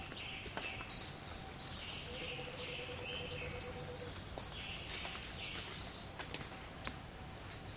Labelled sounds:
Red-headed Barbet (Eubucco bourcierii)
- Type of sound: song
- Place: Altaquer, RN Rio Nambi, Narino, Colombia
- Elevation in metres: 1100
- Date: 2004-08-16
- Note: Lejos